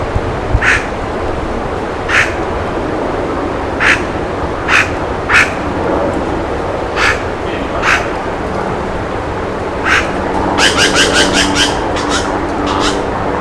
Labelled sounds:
Red-rumped Cacique (Cacicus haemorrhous)
- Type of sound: call
- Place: Sendero Macucu, Iguazú Falls, Argentina
- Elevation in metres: 200
- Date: 2017-08-06 09:30